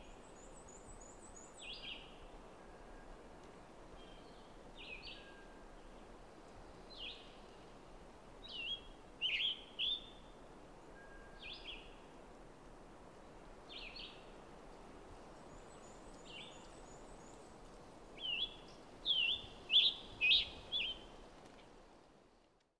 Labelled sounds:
Scarlet Tanager (Piranga olivacea)
- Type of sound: song